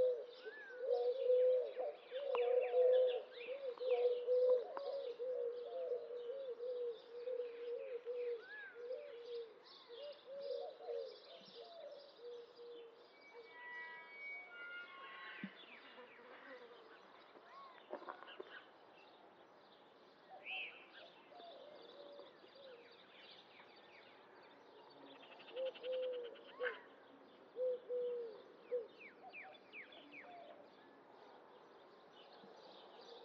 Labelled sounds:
Eurasian Collared Dove (Streptopelia decaocto)